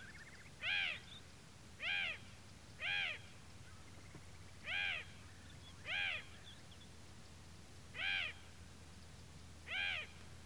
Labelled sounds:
Northern Raven (Corvus corax)
- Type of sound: call